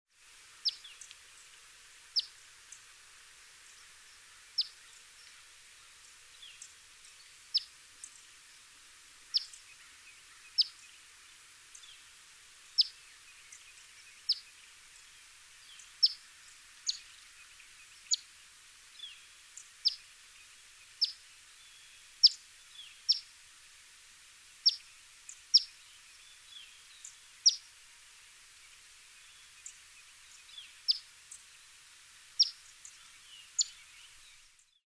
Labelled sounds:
Eastern Phoebe (Sayornis phoebe)
- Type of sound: call
- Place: Lower Moreland (near Huntingdon Valley), Montgomery, Pennsylvania, United States
- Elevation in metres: 40
- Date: 2013-11-16 07:15